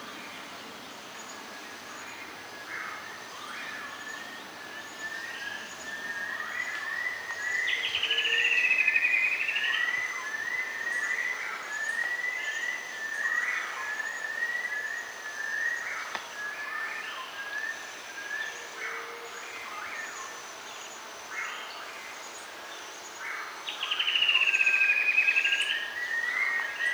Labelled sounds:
Uniform Crake (Amaurolimnas concolor)
- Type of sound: call, duet
- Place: Rio Piauí, Pontes, Feliz Deserto, Alagoas, Brazil
- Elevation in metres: 20
- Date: 2024-01-20 4:46
- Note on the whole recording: DCB 881-6e